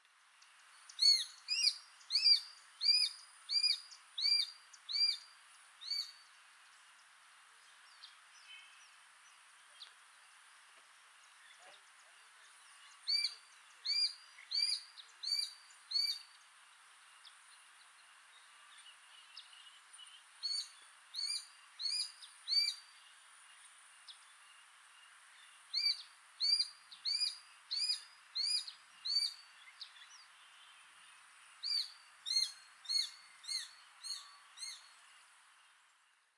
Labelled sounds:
Shikra (Accipiter badius)
- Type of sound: call
- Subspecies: sphenurus
- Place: Garoua, Benoue, Région du Nord, Cameroon
- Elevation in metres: 200
- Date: 2017-06-10 08:00
- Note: Two birds including a probable juvenile (probably just one calling - not sure which one)